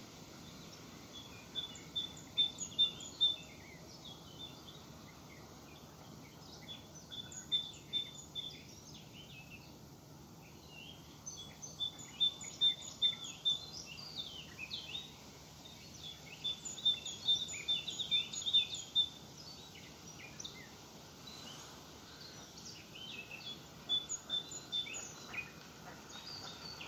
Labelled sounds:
Great Tit (Parus major)
- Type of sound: song